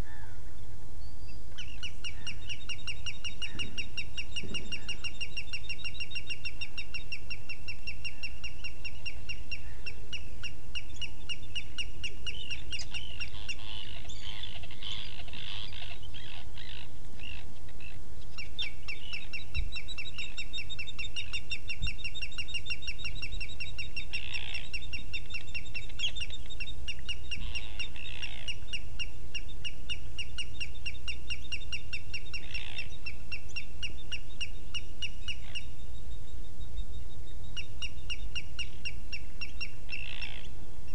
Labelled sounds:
Common Greenshank (Tringa nebularia)
- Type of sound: call